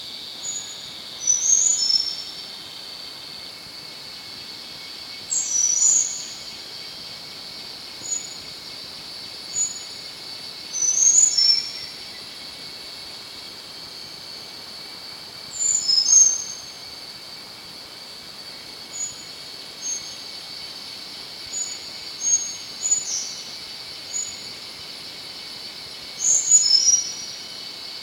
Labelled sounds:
Rufous-chested Flycatcher (Ficedula dumetoria)
- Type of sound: song
- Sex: male
- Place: Sandakan District (near Sandakan), Bahagian Sandakan, Sabah, Malaysia
- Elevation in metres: 40
- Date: 1982-12-09 10:00
- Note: One male on dry primary forest ridge along main trail